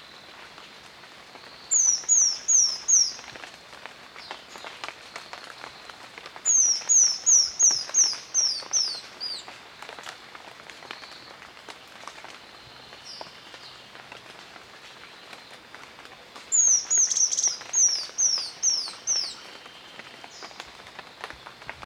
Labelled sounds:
White-eyed Stipplethroat (Epinecrophylla leucophthalma)